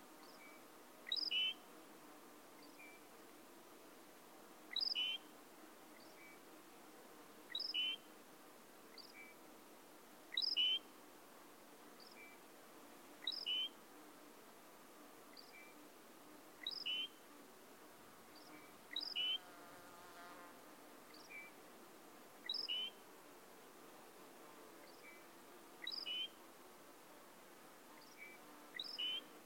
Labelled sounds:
Iberian Grey Shrike (Lanius meridionalis)
- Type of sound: song